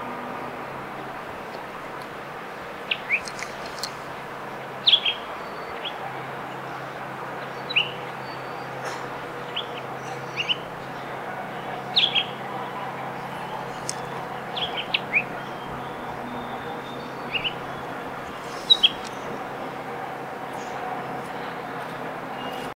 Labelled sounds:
Striated Bulbul (Alcurus striatus)
- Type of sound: call